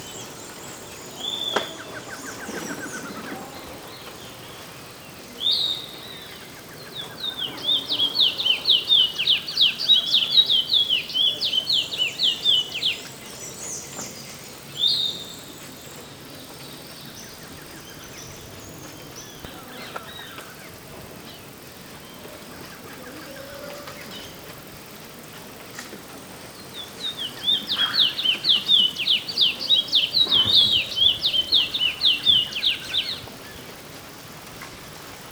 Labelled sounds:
Chestnut-bellied Seed Finch (Sporophila angolensis)
- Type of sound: song
- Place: Reserva Natural Palmarí, Río Javarí, Amazonas, Brazil., Brazil
- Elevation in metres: 80
- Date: 2024-02-23 11:30